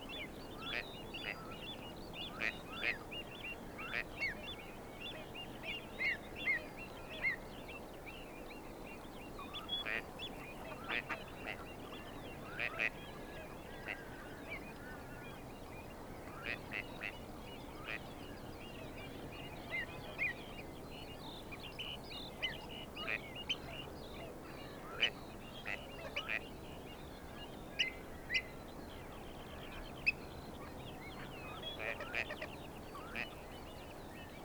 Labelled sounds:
Gadwall (Mareca strepera)
- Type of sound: call